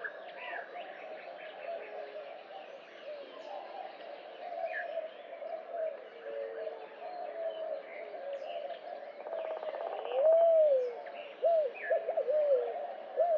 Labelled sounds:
Red-billed Pigeon (Patagioenas flavirostris)